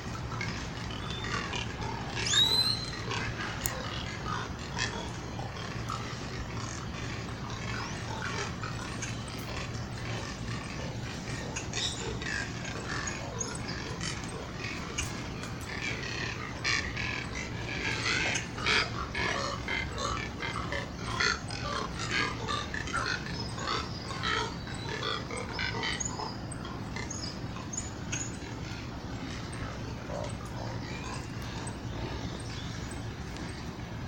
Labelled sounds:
Neotropic Cormorant (Nannopterum brasilianum)
- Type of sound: song